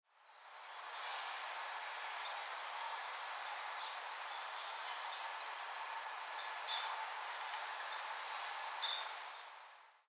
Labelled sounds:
Eyebrowed Thrush (Turdus obscurus)
- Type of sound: call
- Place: Tianlin Community, Shanghai, China
- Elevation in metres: 0
- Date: 2021-05-20 08:00